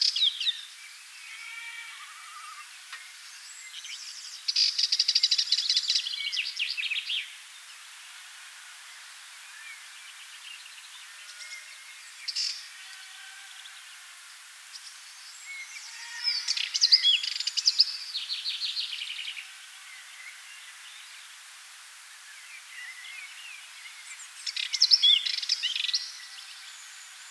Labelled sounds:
Sardinian Warbler (Curruca melanocephala)
- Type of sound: song